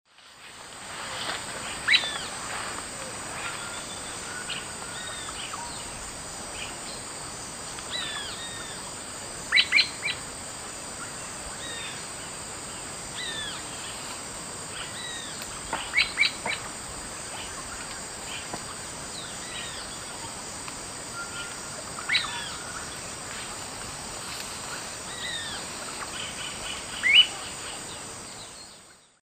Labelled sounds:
Black-billed Thrush (Turdus ignobilis)
- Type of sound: call
- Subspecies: debilis
- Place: Orellana: 'Yuturi Lodge', s-bank Río Napo, Ecuador
- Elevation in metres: 220